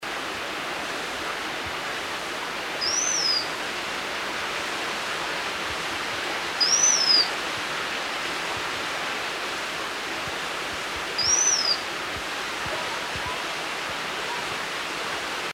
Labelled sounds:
Slaty-backed Chat-Tyrant (Ochthoeca cinnamomeiventris)
- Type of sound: song
- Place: Antioquia: Páramo de Frontino, Colombia
- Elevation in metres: 3150
- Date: 2004-08-14 14:15